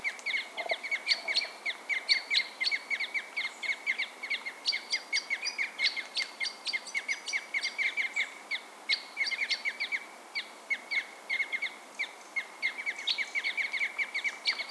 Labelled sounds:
Red Crossbill (Loxia curvirostra)
- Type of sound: alarm call
- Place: Dunes of Texel National Park (near Den Burg), Texel, North Holland, Netherlands
- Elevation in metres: 10
- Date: 2013-11-17 13:00
- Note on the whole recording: type C, 'excitement call'